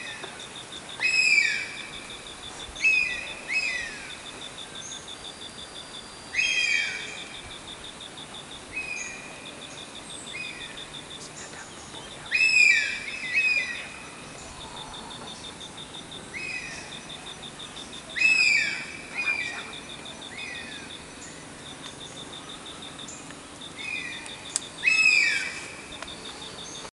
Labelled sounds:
Crested Honey Buzzard (Pernis ptilorhynchus)
- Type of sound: flight call